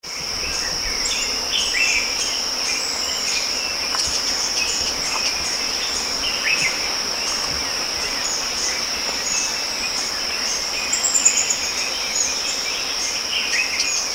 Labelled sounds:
Common Bulbul (Pycnonotus barbatus)
- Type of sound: song
- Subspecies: gabonensis
- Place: Mount Cameroon, Cameroon
- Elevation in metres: 1100
- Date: 2012-03-27
- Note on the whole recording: Unseen somewhat distant birds recorded from secondary and farm habitat